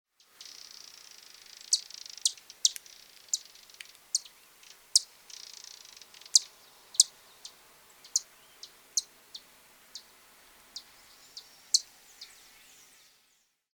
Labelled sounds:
Sparkling Violetear (Colibri coruscans)
- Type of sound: call
- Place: Lake Huacarpay, Cusco, Peru
- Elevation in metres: 3100
- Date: 2016-12-29